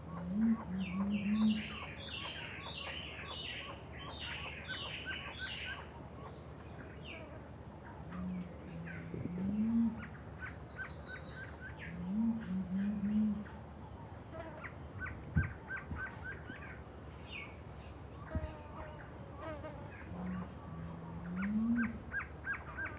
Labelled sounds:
Crestless Curassow (Mitu tomentosum)
- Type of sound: song